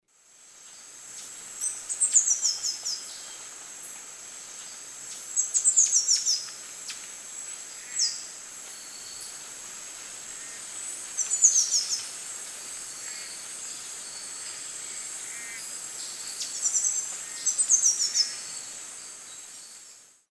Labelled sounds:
Scarlet-and-white Tanager (Chrysothlypis salmoni)
- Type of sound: call, song, song and calls
- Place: Esmeraldas: Playa de Oro, foothill zone ca. 7 km E of village, Río Santiago, Ecuador
- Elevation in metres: 350
- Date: 1997-09-16